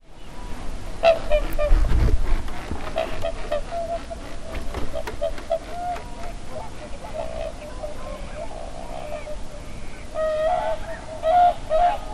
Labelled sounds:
Whooper Swan (Cygnus cygnus)
- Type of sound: call
- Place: Siikalahti, Finland
- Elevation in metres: 70
- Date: 2013-05-07 20:30